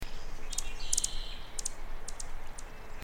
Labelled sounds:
Anna's Hummingbird (Calypte anna)
- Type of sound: call
- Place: Swan Lake, Victoria, Vancouver Island, BC, Canada
- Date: 2013-02-17 08:50